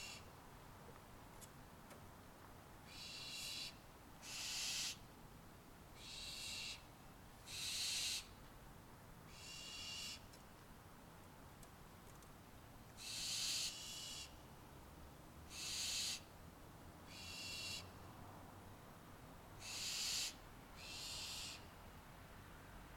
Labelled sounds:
Western Barn Owl (Tyto alba)